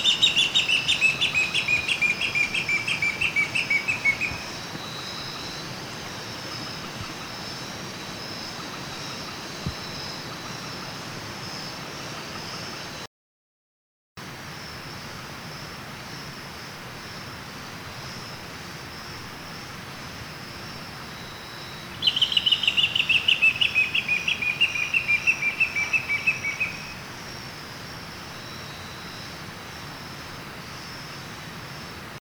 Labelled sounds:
Strong-billed Woodcreeper (Xiphocolaptes promeropirhynchus)